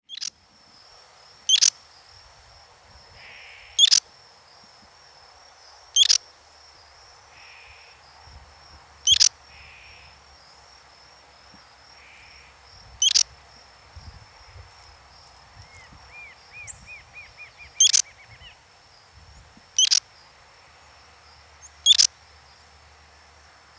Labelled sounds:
Grey-backed Tachuri (Polystictus superciliaris)
- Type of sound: call, song
- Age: adult
- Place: Trilha para o Capão, Lencois-BA, Bahia, Brazil
- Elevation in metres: 950
- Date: 2021-01-02 06:00